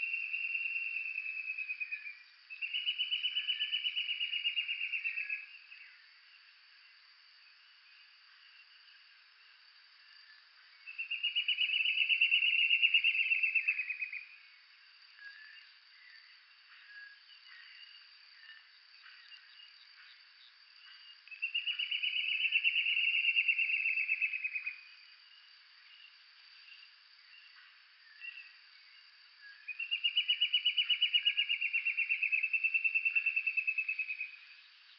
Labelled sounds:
Western Fire-eye (Pyriglena maura)